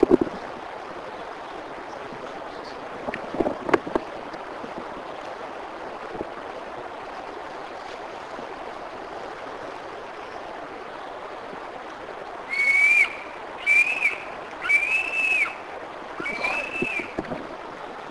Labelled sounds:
Black-and-chestnut Eagle (Spizaetus isidori)
- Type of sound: song
- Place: San Isidro - Andes, Venezuela
- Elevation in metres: 1500